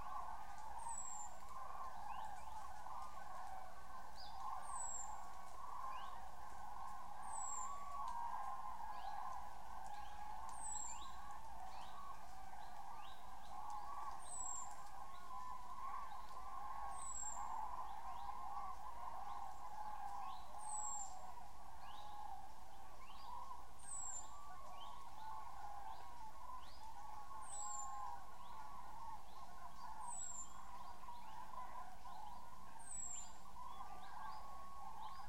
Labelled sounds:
Common Blackbird (Turdus merula)
- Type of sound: alarm call